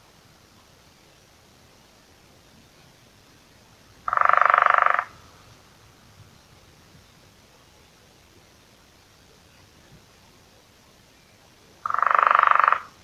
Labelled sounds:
Lesser Spotted Woodpecker (Dryobates minor)
- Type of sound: drumming